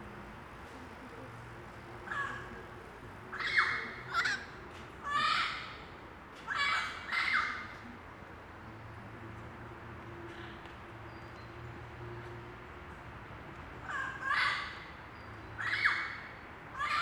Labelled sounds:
Yellow-headed Amazon (Amazona oratrix)
- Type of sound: call